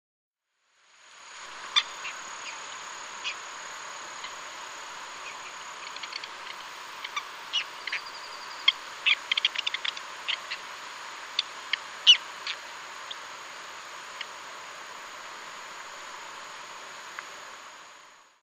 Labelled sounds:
White-tailed Tropicbird (Phaethon lepturus)
- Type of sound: call
- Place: Mount Maungapu, Aitutaki, Cook Islands, New Zealand
- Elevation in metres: 80
- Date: 2012-07-25 12:23
- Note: Group of 5 to 6 birds soaring about 80m high over breeding colony interacting. Recording equipment: Telinga Pro 7 Stereo Dat Mic, Sound Devices 702